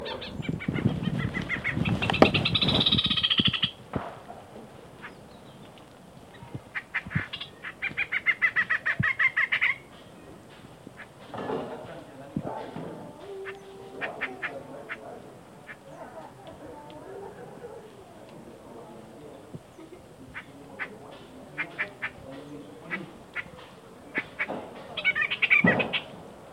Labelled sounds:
Northern Brownbul (Phyllastrephus strepitans)
- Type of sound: song
- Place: Lazy Lagoon, Ras Kutani, Tanzania
- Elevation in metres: 4
- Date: 2011-12-10 09:00
- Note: Zoom H4n Røde videoMic